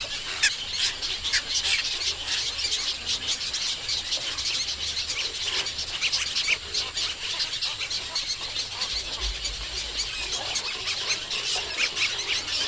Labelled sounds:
Western Cattle Egret (Bubulcus ibis)
- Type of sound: song
- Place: Catemaco, Veracruz, Mexico
- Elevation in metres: 340
- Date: 2016-07-24 20:30
- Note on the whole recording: wildtronics mono amplified DR05 without tripod